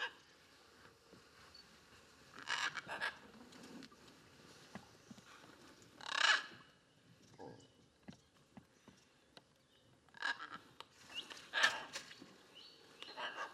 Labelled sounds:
Military Macaw (Ara militaris)
- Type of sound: call